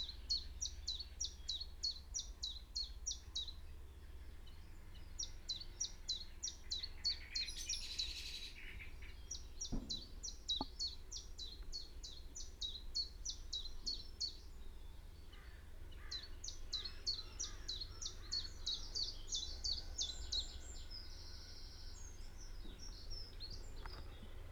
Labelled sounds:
Common Chiffchaff (Phylloscopus collybita)
- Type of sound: song